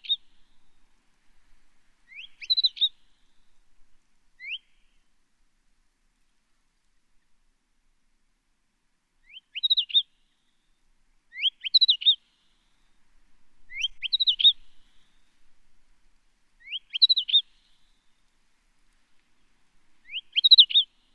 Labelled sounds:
Rufous Fieldwren (Calamanthus campestris)
- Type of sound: song